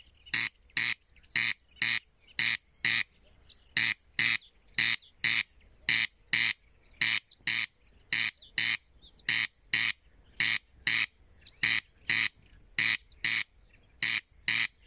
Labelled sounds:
Corn Crake (Crex crex)
- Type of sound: call, song
- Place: Gmina Kórnik (near Runowo), Poznański, wielkopolskie, Poland
- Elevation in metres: 80
- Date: 2022-05-18 19:30